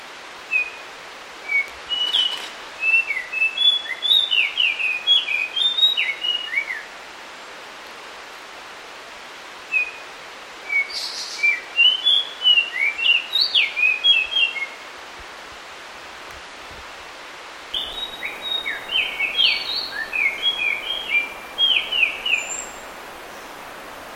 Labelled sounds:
White-browed Shortwing (Brachypteryx montana)
- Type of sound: call, song
- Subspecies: montana
- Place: Gunung Gede National Park, Java, Indonesia
- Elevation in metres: 1800
- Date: 2014-09-30 10:00